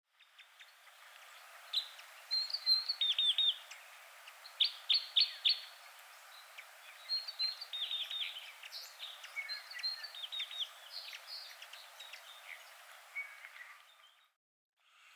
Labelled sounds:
Red Crossbill (Loxia curvirostra)
- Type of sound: flight song
- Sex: male
- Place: Ciegielnia Lewicka, Mława County, Masovian Voivodeship, Poland
- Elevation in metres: 160
- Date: 2014-02-05 11:00